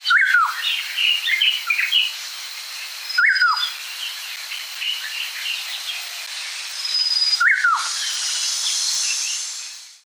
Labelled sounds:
Black-necklaced Scimitar Babbler (Erythrogenys erythrocnemis)
- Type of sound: song
- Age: adult
- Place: Huben, Taiwan
- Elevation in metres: 110
- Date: 2010-06-08 09:30